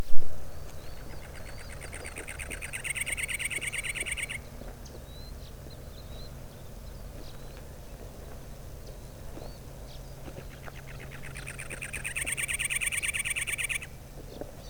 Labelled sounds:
Cactus Wren (Campylorhynchus brunneicapillus)
- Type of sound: song
- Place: Topolobampo, Ahome, Sinaloa, Mexico
- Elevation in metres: 40
- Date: 2020-04-20 07:30